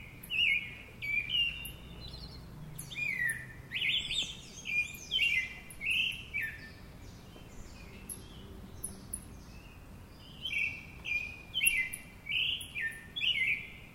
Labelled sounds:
Black-billed Thrush (Turdus ignobilis)
- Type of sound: dawn song